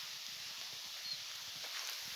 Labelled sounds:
Common Chiffchaff (Phylloscopus collybita)
- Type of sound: call
- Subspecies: tristis
- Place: Borgo, Haute-Corse, Corsica, France
- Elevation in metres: 0
- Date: 2020-10-27 10:00
- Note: one call after being ringed and released